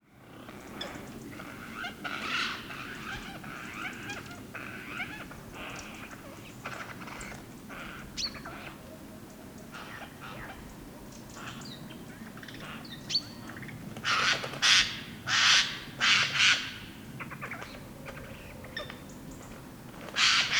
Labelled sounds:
Eurasian Jay (Garrulus glandarius)
- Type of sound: call
- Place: Penne, Tarn, Occitanie, France
- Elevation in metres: 280
- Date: 2017-01-22 10:45